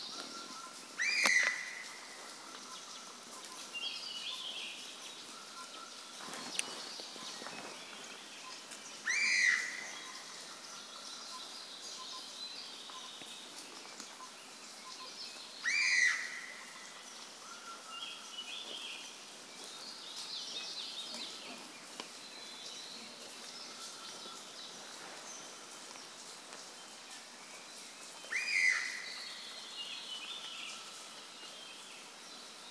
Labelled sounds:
Chinese Bamboo Partridge (Bambusicola thoracicus)
- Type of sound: call
- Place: Simianshan, Chongqing, China
- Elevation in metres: 1400
- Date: 2024-04-14 07:30